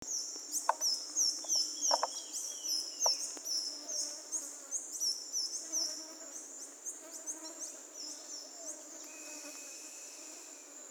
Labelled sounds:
Blue-backed Tanager (Cyanicterus cyanicterus)
- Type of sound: song
- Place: Portel, state of Pará., Brazil
- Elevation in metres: 70
- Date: 2021-09-22 06:00